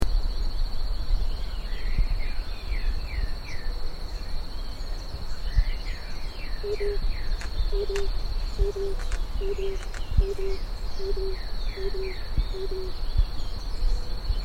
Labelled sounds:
Gilded Barbet (Capito auratus)
- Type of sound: song
- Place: Villavicencio, Meta, Colombia
- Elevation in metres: 650
- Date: 2008-08-07 08:00
- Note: Habitat: second forest